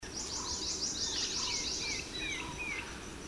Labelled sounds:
Vigors's Sunbird (Aethopyga vigorsii)
- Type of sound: call
- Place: shoolpaneshwar wildlife santcuary, India
- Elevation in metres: 20
- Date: 2012-03-08